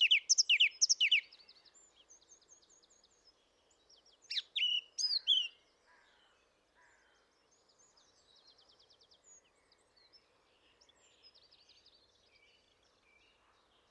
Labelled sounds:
Song Thrush (Turdus philomelos)